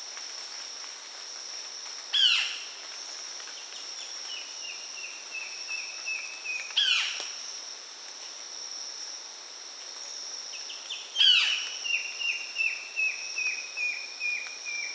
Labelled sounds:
White-bellied Woodpecker (Dryocopus javensis)
- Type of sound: call